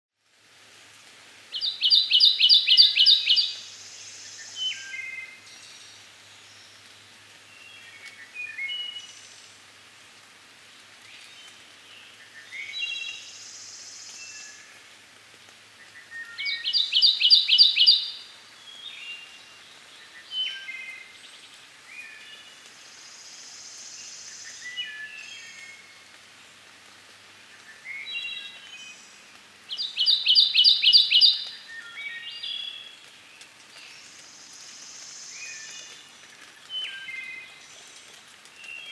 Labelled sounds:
Kentucky Warbler (Geothlypis formosa)
- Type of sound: song
- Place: Pomona Natural Bridge, Shawnee NF, Pomona, Jackson County, Illinois, United States
- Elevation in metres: 200
- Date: 2015-06-08 08:13
- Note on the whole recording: dripping water from recent rain